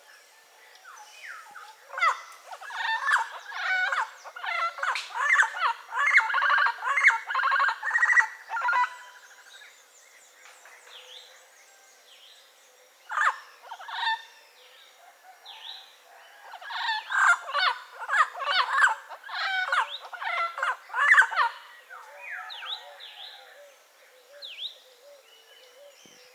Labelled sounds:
Yellow-crowned Amazon (Amazona ochrocephala)
- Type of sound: call
- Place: Mana Dulce, Cundinamarca, Colombia
- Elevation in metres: 380
- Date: 2020-03-21 08:30
- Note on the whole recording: calls of a perched pair